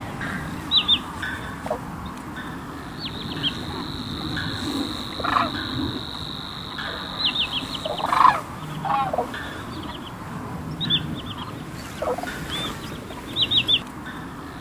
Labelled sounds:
Wood Sandpiper (Tringa glareola)
- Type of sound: flight call
- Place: Nationalpark Müritz (near Waren), Mecklenburg-Vorpommern, Germany
- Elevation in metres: 60
- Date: 2013-05-05 07:00